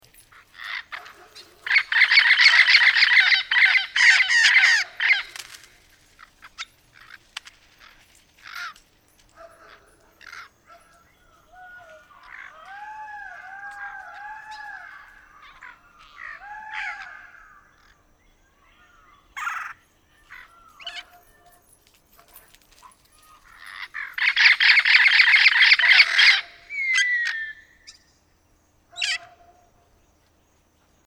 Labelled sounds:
Orange-winged Amazon (Amazona amazonica)
- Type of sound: call
- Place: Matheson Hammock County Park, Miami-Dade Co., Florida, United States
- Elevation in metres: 4
- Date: 2012-05-25 09:00
- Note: natural vocalization; calls from a flock of seven or so birds as they flew overhead and landed in a large nearby palm. These are part of a semi-established population in the Miami area